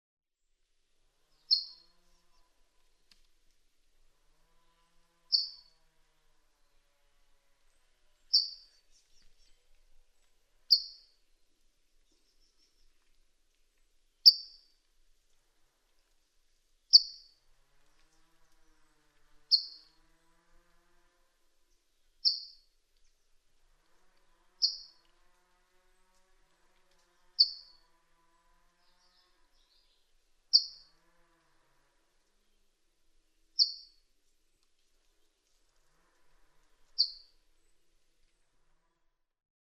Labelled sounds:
Blue Bunting (Cyanocompsa parellina)
- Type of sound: call
- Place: PN Yaxhá, Petén, Guatemala
- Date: 2024-02-20 08:00